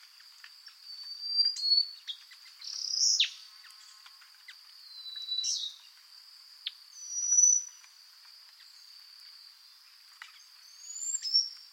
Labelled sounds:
Rufous-headed Tailorbird (Phyllergates heterolaemus)
- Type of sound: song
- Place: New Bataan, Compostela Valley, Davao Region, Philippines
- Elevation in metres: 1100
- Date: 2016-03-28 07:00